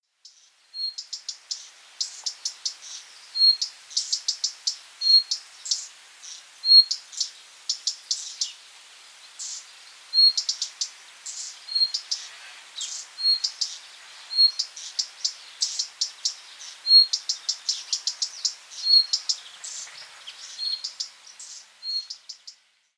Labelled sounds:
Common Redstart (Phoenicurus phoenicurus)
- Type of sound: alarm call, begging call
- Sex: male
- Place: Foce del Tordino, TE, Italy
- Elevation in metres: 0
- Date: 2017-07-05 14:00
- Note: Alarming with youngster very close to me, less than one meter, the begging call of the youngster is audible among alarming calls. Due to the distance between me and the birds I guess this is a "panic" call rather than a simply "alarm" call